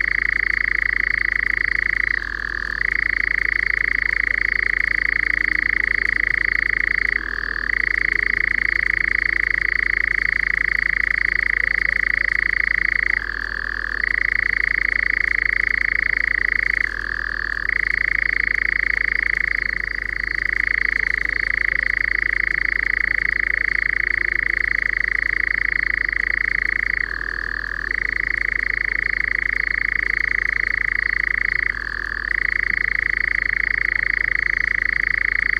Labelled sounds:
European Nightjar (Caprimulgus europaeus)
- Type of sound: song